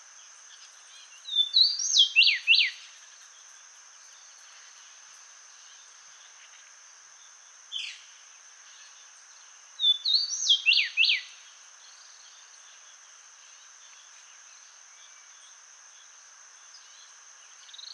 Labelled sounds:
Happy Wren (Pheugopedius felix)
- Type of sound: song
- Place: Coyula, Santa María Tecomavaca, Oaxaca, Mexico
- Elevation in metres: 550
- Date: 2021-08-08 08:30